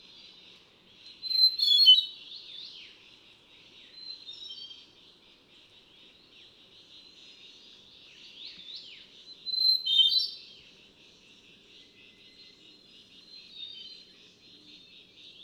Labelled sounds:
White-tailed Robin (Myiomela leucura)
- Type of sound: song
- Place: Blue Gate Trail, nr Renai Township, Nantou County, Taiwan
- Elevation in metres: 2200
- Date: 2018-06-30 05:27
- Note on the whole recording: Tascam DR100 MKIII + Telinga Stereo Pro 8 MKII + 22" Paralobe About 5m away